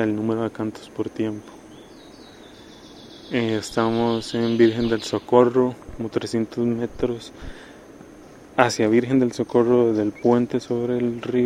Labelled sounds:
Buff-rumped Warbler (Myiothlypis fulvicauda)